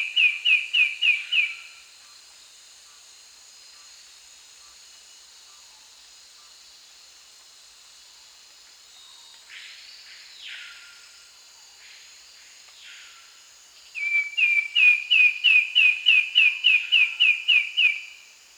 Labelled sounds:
Sooty Antbird (Percnostola fortis)
- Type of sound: song